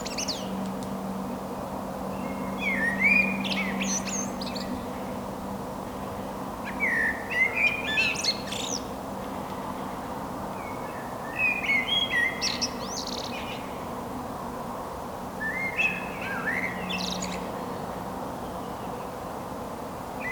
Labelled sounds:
Common Blackbird (Turdus merula)
- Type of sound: song